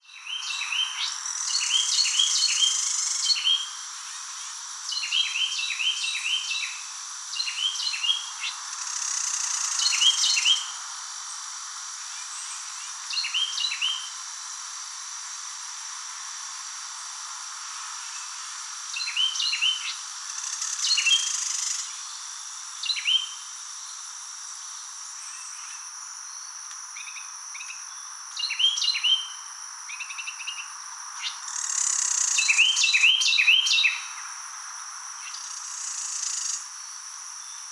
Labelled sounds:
Carolina Wren (Thryothorus ludovicianus)
- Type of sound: alarm call, song
- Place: WB&A Trail, Bowie, Prince George's, Maryland, United States
- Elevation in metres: 50
- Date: 2013-07-14 10:00
- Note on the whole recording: A Carolina Wren began scolding me, and was joined by another, singing. Both were agitated by my presence. Eventually both flew away but one continued singing. Habitat: moist deciduous forest. Wrens were perched about 15 feet up